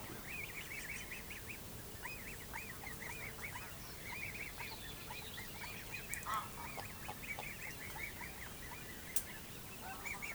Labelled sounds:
Greylag Goose (Anser anser)
- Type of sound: begging call, call
- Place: Suedsee, Laupheim, Biberach, Tübingen, Baden-Württemberg, Germany
- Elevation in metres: 500
- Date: 2023-06-01 04:00